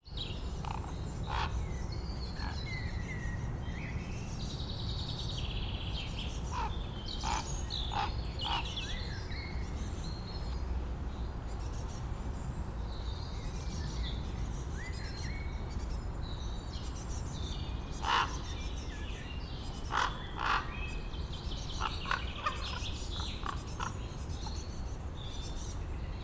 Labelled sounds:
Northern Raven (Corvus corax)
- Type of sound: call
- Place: Hesse (near Frankfurt am Main), Darmstadt, Hessen, Germany
- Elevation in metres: 130
- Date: 2022-05-29 09:00
- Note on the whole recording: im Baum wartende Jungvögel